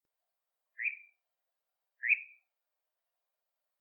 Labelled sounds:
European Nightjar (Caprimulgus europaeus)
- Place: Bourg-l'Évêque, Maine-et-Loire, Pays de la Loire, France
- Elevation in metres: 110
- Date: 2019-07-06 23:30